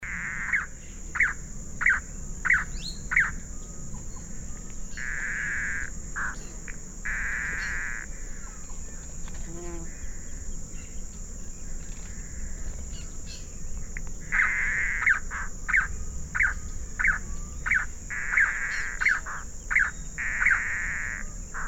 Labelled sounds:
Mato Grosso Antbird (Cercomacra melanaria)
- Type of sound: song
- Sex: female, male
- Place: Miranda, MS. Refúgio da Ilha, Brazil
- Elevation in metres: 110
- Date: 2013-10-10 15:42
- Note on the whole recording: scrubby cerrado forest